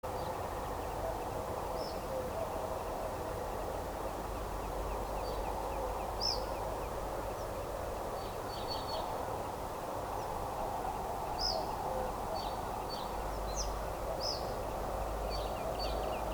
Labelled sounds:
Common Reed Bunting (Emberiza schoeniclus)
- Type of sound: song
- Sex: male
- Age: adult
- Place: Purovsky District, Yamalo-Nenetskiy, Russian Federation
- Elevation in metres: 110
- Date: 2018-06-09 20:00